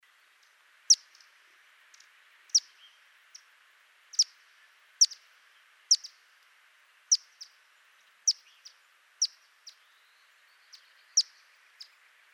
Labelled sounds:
Rivoli's Hummingbird (Eugenes fulgens)
- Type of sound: call
- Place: Portal, Arizona, United States
- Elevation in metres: 1400
- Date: 2015-04-29 18:41
- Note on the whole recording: primary bird perched the entire time giving long chip series; another bird mostly perched giving a lower-pitched chip, but also interactions (e.g., 1:23) and rasps (2:51, 3:28) in flight with yet another bird, all adult males; long series of calls by perched birds, especially in the evening, are typical